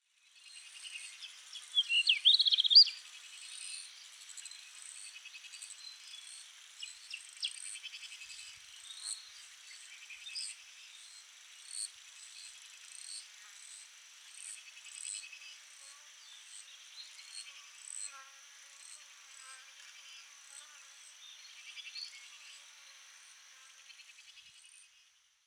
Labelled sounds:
Jerdon's Bush Chat (Saxicola jerdoni)
- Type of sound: song
- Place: Muang Nan Highlands (Buffalo farm area), Luang Prabang, Laos
- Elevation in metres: 1700
- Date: 2022-04-16 15:30
- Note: One of several males singing in the area, first close by then in distance